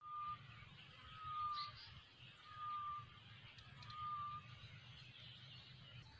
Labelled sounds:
Grey-headed Bushshrike (Malaconotus blanchoti)
- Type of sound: song
- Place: Mandegee farm, oloitoktok, Kenya
- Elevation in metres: 1500
- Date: 2020-09-23 8:47